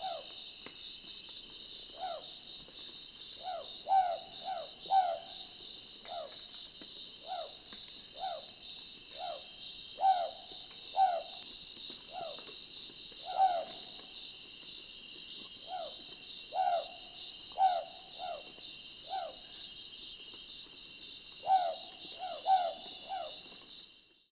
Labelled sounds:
Papuan Boobook (Ninox theomacha)
- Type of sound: song